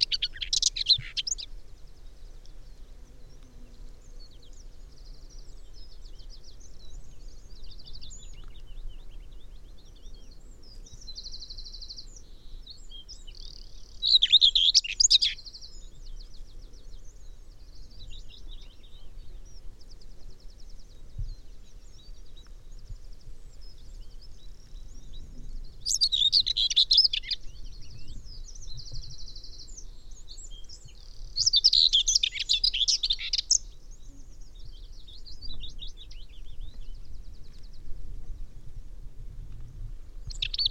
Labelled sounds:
Common Whitethroat (Curruca communis)